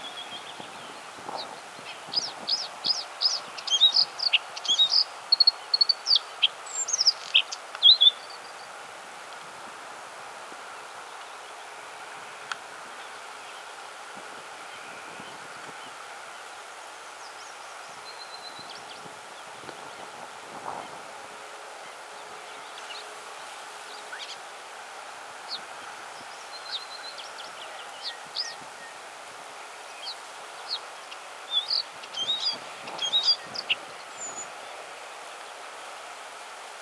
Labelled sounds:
Bluethroat (Luscinia svecica)
- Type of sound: song